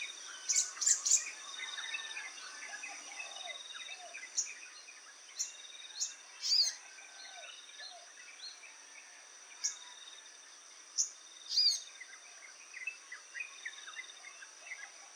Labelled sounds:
Olive-backed Sunbird (Cinnyris jugularis)
- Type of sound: song